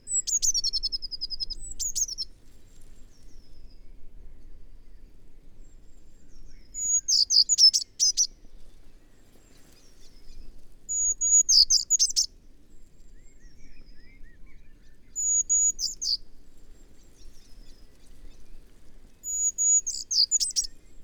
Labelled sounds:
Eurasian Blue Tit (Cyanistes caeruleus)
- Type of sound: call